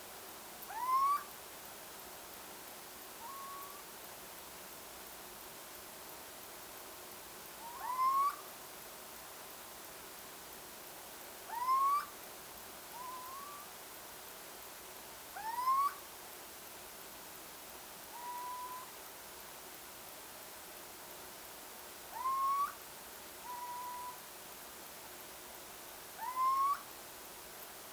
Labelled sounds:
Little Owl (Athene noctua)